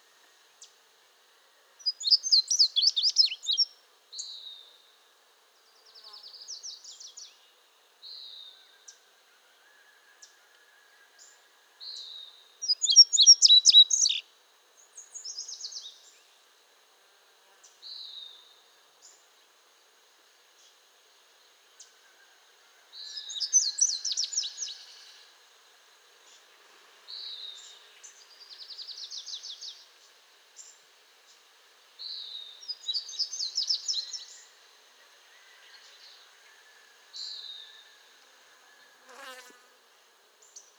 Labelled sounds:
Indigo Bunting (Passerina cyanea)
- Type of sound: song